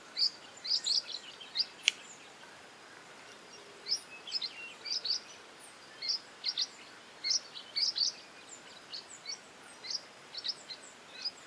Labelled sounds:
Cobalt-rumped Parrotlet (Forpus xanthopterygius)
- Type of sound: song
- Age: adult
- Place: Itauçu, Fazenda Serrinha-Goiás, Brazil
- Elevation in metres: 850
- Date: 2022-07-07 10:07